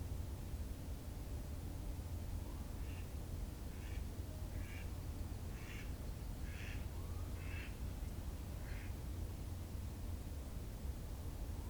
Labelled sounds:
Mallard (Anas platyrhynchos)
- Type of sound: nocturnal flight call
- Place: Otegem, Belgium
- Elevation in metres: 30
- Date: 2023-03-30 01:34